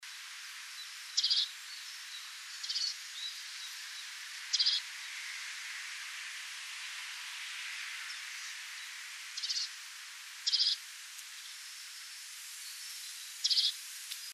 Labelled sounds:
Melodious Warbler (Hippolais polyglotta)
- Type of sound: begging call
- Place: Castricum, Castricum, Noord-Holland, Netherlands
- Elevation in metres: 0
- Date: 2018-06-13 11:30